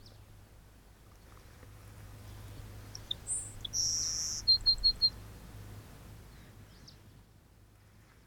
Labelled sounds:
Grassland Sparrow (Ammodramus humeralis)
- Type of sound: song
- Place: Mina Clavero, Córdoba, Argentina
- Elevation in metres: 900
- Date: 2021-10-09 08:30